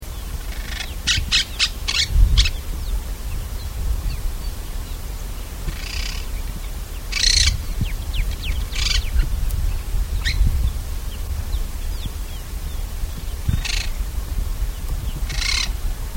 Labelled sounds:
Monk Parakeet (Myiopsitta monachus)
- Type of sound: call
- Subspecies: luchsi
- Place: Río Caine near La Viña, Potosí, Bolivia
- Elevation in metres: 2100
- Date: 1998-07-06 15:28
- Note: Three birds perched in tree at edge of field. different types of calls, score for single calls in beginning of tape